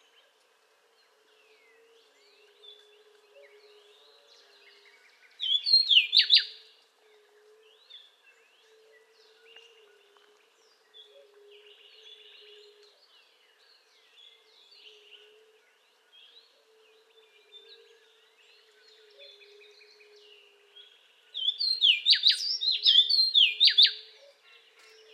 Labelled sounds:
Happy Wren (Pheugopedius felix)
- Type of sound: song